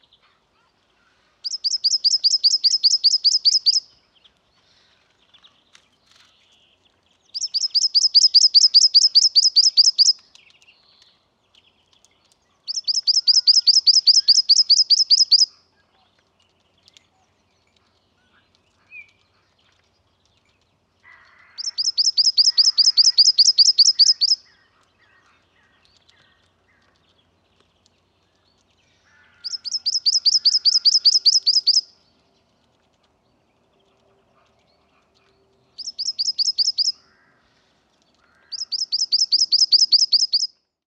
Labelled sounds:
Coal Tit (Periparus ater)
- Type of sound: song